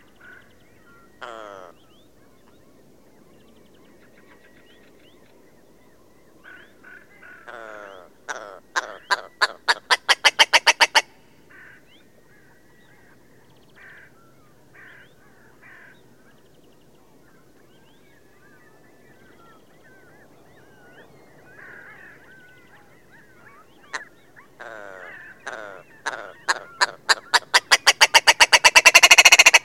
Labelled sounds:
Willow Ptarmigan (Lagopus lagopus)